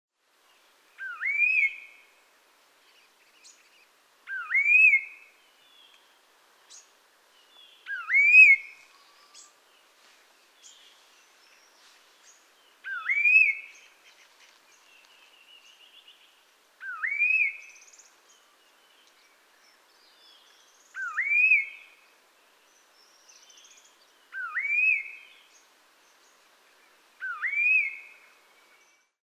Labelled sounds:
Chestnut-crowned Laughingthrush (Trochalopteron erythrocephalum)
- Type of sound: song
- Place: Eagle Nest pass area, Arrunachal Pradesh, India
- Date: 2018-03-31 07:00